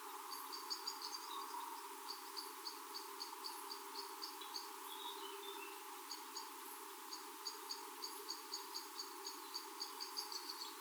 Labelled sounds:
Common Blackbird (Turdus merula)